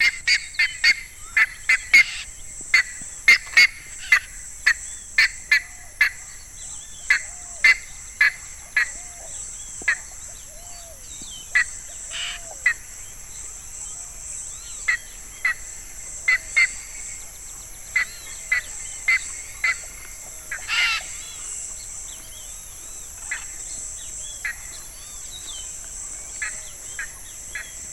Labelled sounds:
Buff-necked Ibis (Theristicus caudatus)
- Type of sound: call
- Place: Rio Sarare/Rio Burguita, Apure 0 -, Venezuela
- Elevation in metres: 100
- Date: 1996-12-30 16:00